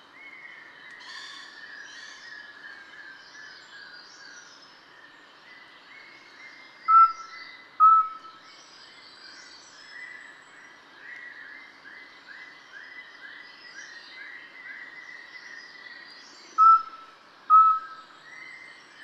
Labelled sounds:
Mountain Scops Owl (Otus spilocephalus)